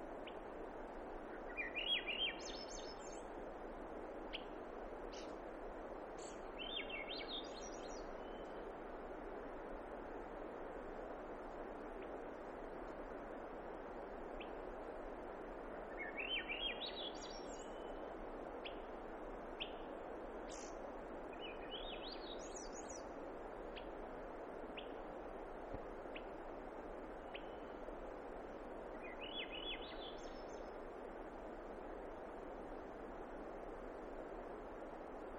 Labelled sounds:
Swainson's Thrush (Catharus ustulatus)
- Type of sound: song